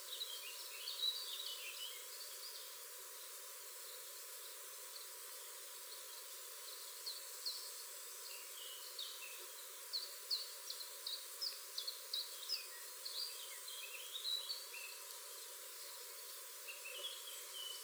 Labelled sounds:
Common Chiffchaff (Phylloscopus collybita)
- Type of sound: song